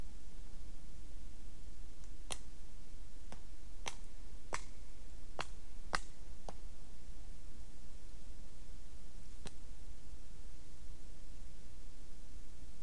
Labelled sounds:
European Nightjar (Caprimulgus europaeus)
- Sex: male
- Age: adult
- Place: Bishops Wood, near Chipnall, Shropshire/Staffordshire, England, United Kingdom
- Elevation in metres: 140
- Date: 2020-06-01 02:30
- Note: Wing clap (display)